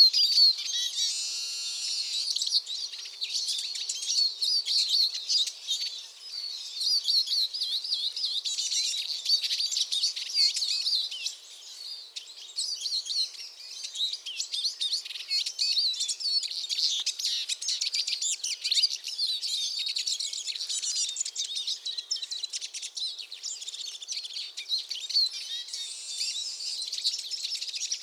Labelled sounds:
Eurasian Siskin (Spinus spinus)